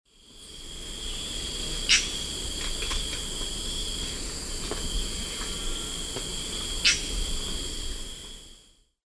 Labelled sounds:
Thrush-like Wren (Campylorhynchus turdinus)
- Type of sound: call
- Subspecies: hypostictus
- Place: Orellana: 'Yuturi Lodge', s-bank Río Napo, Ecuador
- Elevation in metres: 220